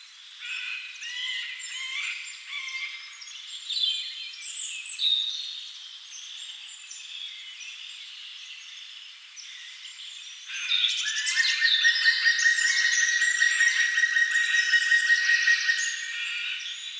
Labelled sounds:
Black Woodpecker (Dryocopus martius)
- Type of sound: song
- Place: Arrondissement de Poitiers (near Quinçay), Vienne, Nouvelle-Aquitaine, France
- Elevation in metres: 140
- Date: 2022-02-19 11:00
- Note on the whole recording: BP4025, Zoom F6, EQ